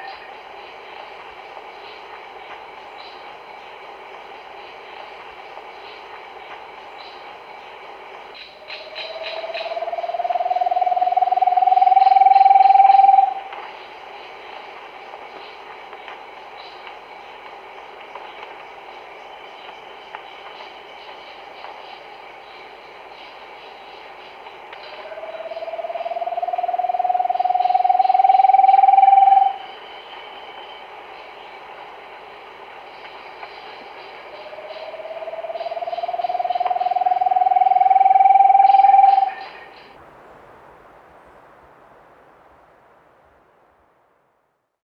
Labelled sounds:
Great Antpitta (Grallaria excelsa)
- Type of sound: song